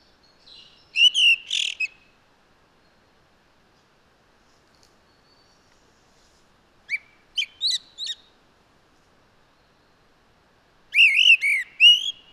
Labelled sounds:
Grey-winged Blackbird (Turdus boulboul)
- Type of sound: song